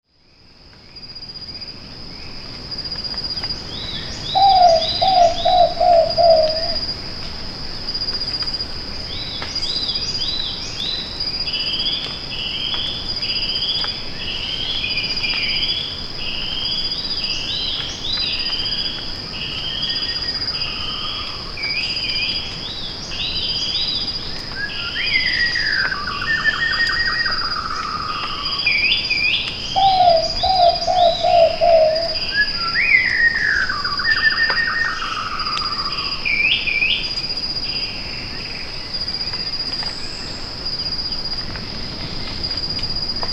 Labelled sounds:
Whiskered Pitta (Erythropitta kochi)
- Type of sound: song
- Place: Hamut, Baliuag, Sierra Madre Mountains, Luzon, Philippines
- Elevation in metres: 1200